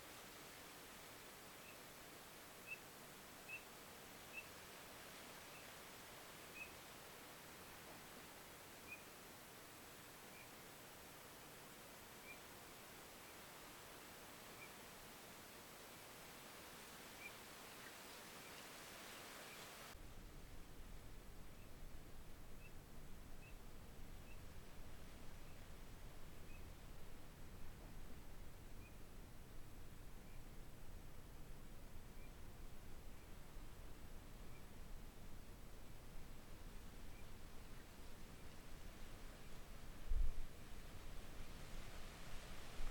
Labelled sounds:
Eurasian Teal (Anas crecca)
- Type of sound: call, flight call, nocturnal flight call
- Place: Stiens, Leeuwarden, Friesland, Netherlands
- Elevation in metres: 0
- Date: 2021-08-27 00:16
- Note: Zoom H5 nocmig